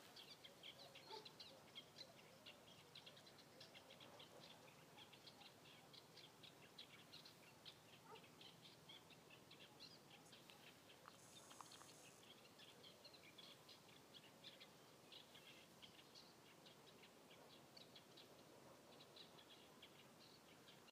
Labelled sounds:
Masked Shrike (Lanius nubicus)
- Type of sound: song
- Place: Ayvalık, Balıkesir, Turkey
- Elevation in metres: 120
- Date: 2019-05-02 10:30